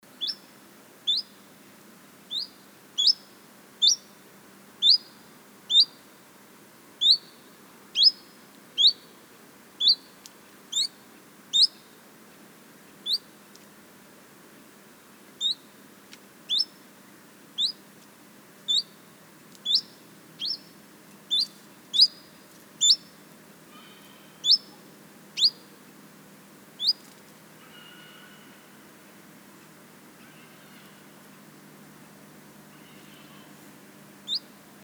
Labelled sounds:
Common Chiffchaff (Phylloscopus collybita)
- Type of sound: call
- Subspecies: abietinus
- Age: juvenile
- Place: Warszawa (near Warsaw), Warszawa, Masovian Voivodeship, Poland
- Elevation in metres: 70
- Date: 2013-10-09 17:09
- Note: ssp. and age probable; one from the last birds in the Year, similar to: XC150224 andXC147829